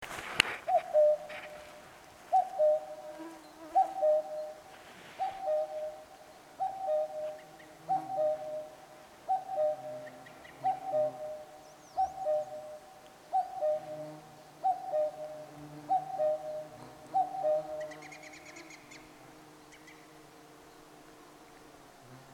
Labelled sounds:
Common Cuckoo (Cuculus canorus)
- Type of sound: alarm call, song
- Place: Momskiy Natsional'nyy Ulus, Sakha Republic, Russian Federation
- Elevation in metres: 420
- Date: 2021-06-19 07:00